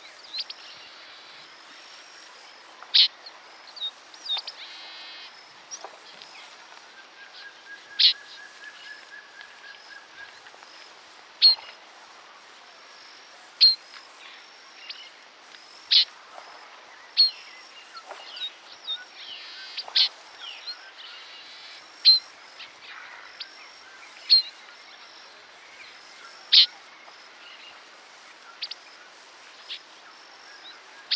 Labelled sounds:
Red-breasted Blackbird (Leistes militaris)